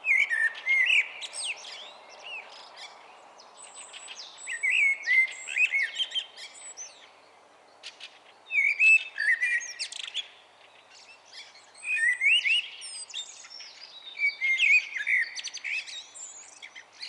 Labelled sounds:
Common Blackbird (Turdus merula)
- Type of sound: song